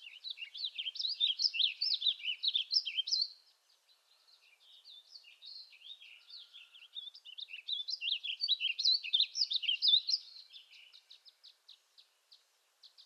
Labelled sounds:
Warbling Vireo (Vireo gilvus)
- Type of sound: song